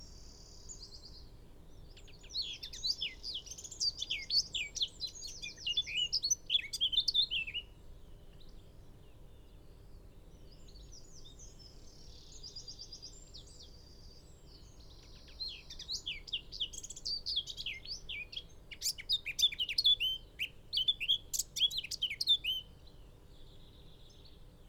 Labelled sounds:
Eurasian Blackcap (Sylvia atricapilla)
- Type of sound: song
- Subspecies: atricapilla
- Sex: male
- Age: adult
- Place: Ryedale District, (near Weaverthorpe), North Yorkshire, England, United Kingdom
- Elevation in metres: 110
- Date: 2022-04-29 07:21